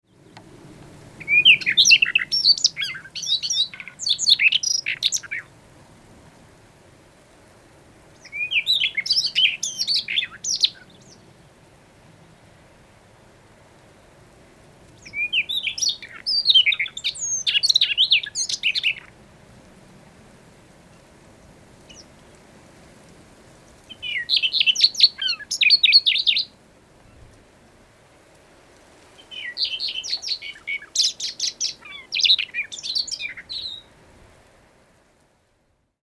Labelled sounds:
Siberian Rubythroat (Calliope calliope)
- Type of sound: song
- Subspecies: calliope
- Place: Shakhtyorskiy, Anadyrskiy rayon, Chukotskiy, Russian Federation
- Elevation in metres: 100
- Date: 2017-06-21 10:30
- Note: In willow scrub